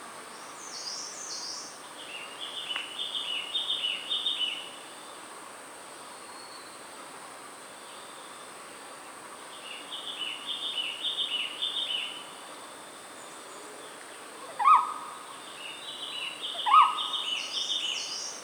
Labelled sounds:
Golden-throated Barbet (Psilopogon franklinii)
- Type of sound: song